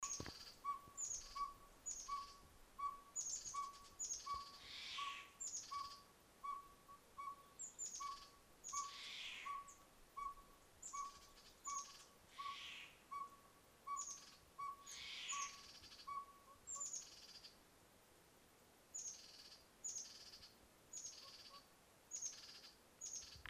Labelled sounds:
Mountain Pygmy Owl (Glaucidium gnoma)
- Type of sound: alarm call, call
- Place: Ida Canyon, Huachuca Mountains, AZ, United States
- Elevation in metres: 1900
- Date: 2016-04-24 10:00